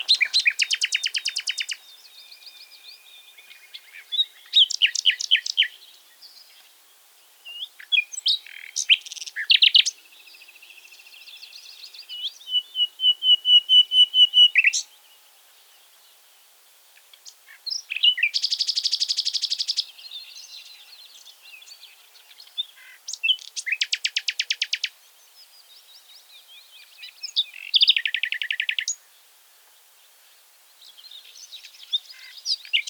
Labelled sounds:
Common Nightingale (Luscinia megarhynchos)
- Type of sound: song
- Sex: male
- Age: adult
- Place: Brandenburg (near Zehdenick), Brandenburg, Germany
- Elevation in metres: 50
- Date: 1995-04-30 09:41
- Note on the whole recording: Sony TCD-D7 + ST-3050 + 57cm-parabola; same bird as in XC602141; bird was hidden in willow bush; wav: 48kHz; mp3: 320kBps; Filter: HP 500Hz 24dB